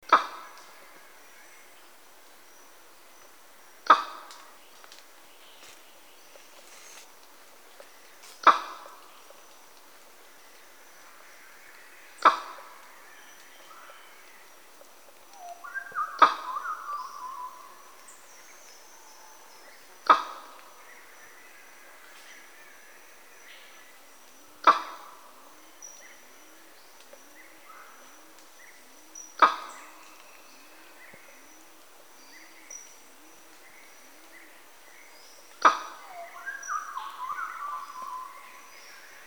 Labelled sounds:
Papuan Eagle (Harpyopsis novaeguineae)
- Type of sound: call
- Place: Waam, Wasur NP, Indonesia
- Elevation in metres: 11
- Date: 2019-08-27 07:21